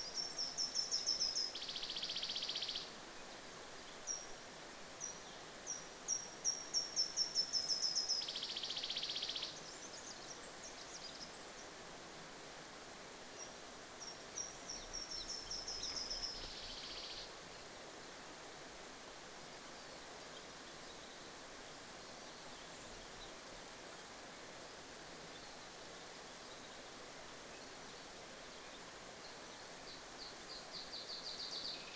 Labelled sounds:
Knysna Warbler (Bradypterus sylvaticus)
- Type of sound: song